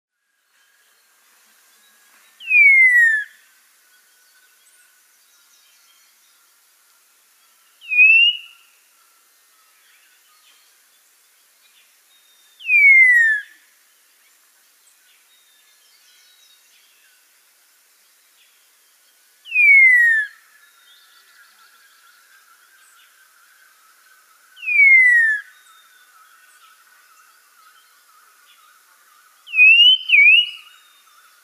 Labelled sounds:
Black-winged Saltator (Saltator atripennis)
- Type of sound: song
- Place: Reserva Las Tangaras, Mindo, Pichincha, Ecuador
- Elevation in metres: 1400
- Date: 2013-12-06 07:44
- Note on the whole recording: Habitat: old pasture, second growth